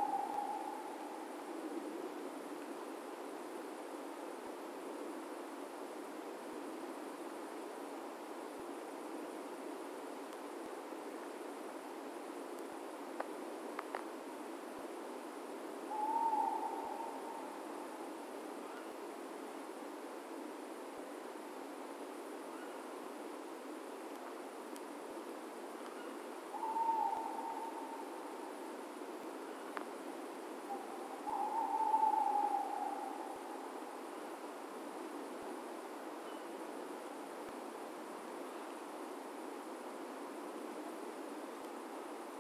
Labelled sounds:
Tawny Owl (Strix aluco)